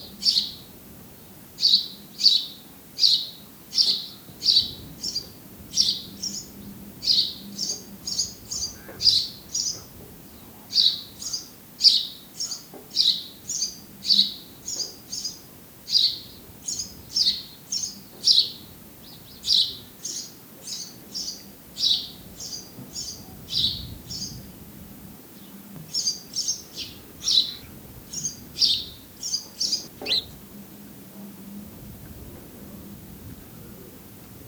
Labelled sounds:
House Sparrow (Passer domesticus)